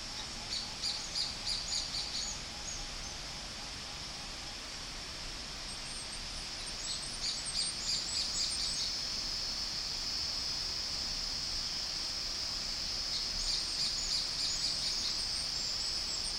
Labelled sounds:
Uniform Treehunter (Thripadectes ignobilis)
- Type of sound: song